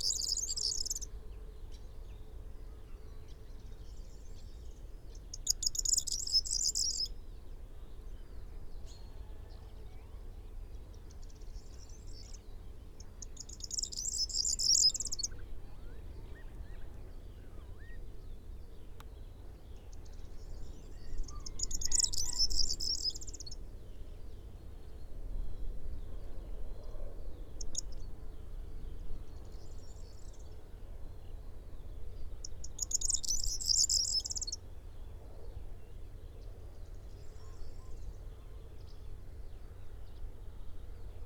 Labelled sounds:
Corn Bunting (Emberiza calandra)
- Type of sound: song